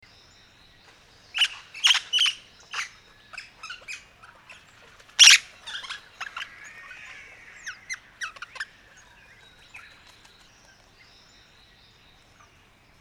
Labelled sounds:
Crimson Rosella (Platycercus elegans)
- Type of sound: call
- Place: O'Reilly's Rainforest Retreat, Lamington National Park, Queensland, Australia
- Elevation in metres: 900
- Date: 2016-01-05 06:20
- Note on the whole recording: calls from a small flock of birds both perched and moving between perched, near a feeding area by the lodge